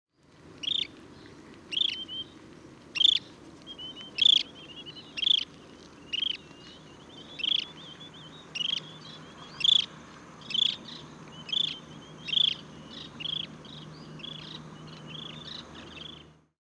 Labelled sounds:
Lesser Sand Plover (Charadrius mongolus)
- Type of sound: call
- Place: Omaha beach, Ishigaki-jima, Japan
- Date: 2015-05-26 15:30